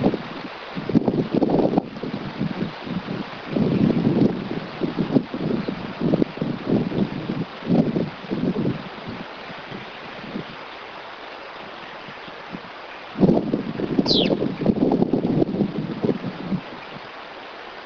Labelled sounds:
Plain-crested Elaenia (Elaenia cristata)
- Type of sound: call